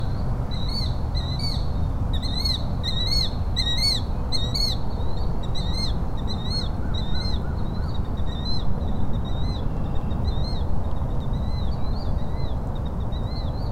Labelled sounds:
Killdeer (Charadrius vociferus)
- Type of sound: call
- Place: Bush Lake Beach, Bloomington, MN, United States
- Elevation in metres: 260
- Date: 2020-06-11 08:00